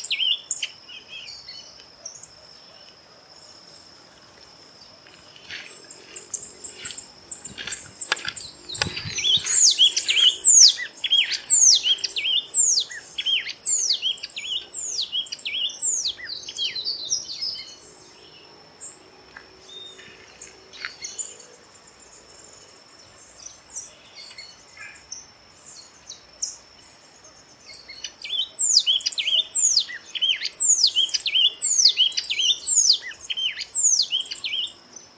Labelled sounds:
Grey-headed Tanager (Eucometis penicillata)
- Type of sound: song